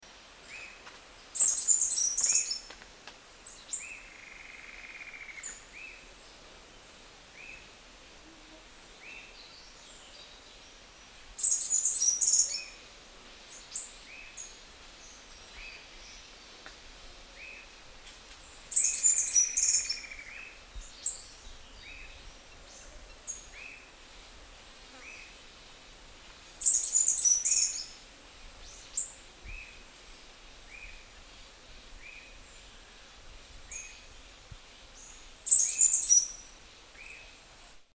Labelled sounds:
Sooty Grassquit (Asemospiza fuliginosa)
- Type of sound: song
- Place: Bonito, state of Pernambuco, Brazil
- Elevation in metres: 440
- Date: 2013-04-14 08:00